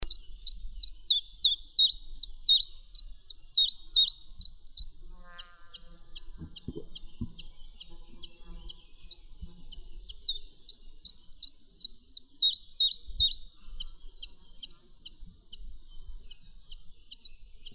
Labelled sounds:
Common Chiffchaff (Phylloscopus collybita)
- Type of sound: song
- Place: Savelli, Province of Crotone, Calabria, Italy
- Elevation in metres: 1300
- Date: 2012-06-26 10:51